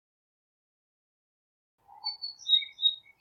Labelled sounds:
Ortolan Bunting (Emberiza hortulana)
- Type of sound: song
- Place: Uppsala, Uppsala län, Sweden
- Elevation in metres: 20
- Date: 2020-05-26 22:00